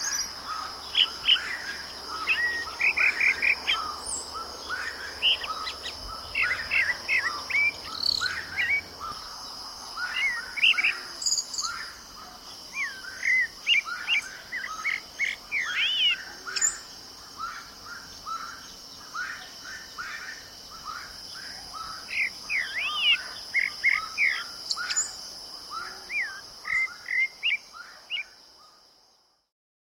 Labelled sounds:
Pale-breasted Thrush (Turdus leucomelas)